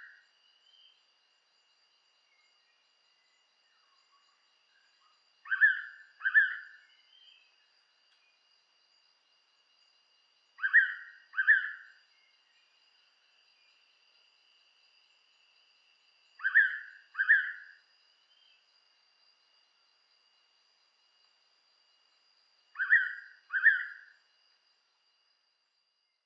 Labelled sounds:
Blue-winged Pitta (Pitta moluccensis)
- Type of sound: song